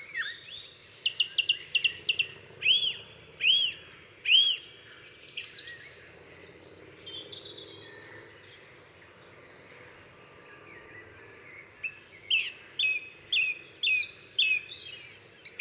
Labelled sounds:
Song Thrush (Turdus philomelos)
- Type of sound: song